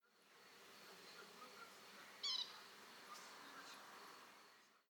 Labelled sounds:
Common Moorhen (Gallinula chloropus)
- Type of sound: nocturnal flight call
- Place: Baix Camp (near Riudecols), Tarragona, Catalunya, Spain
- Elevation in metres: 320
- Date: 2020-04-26 22:30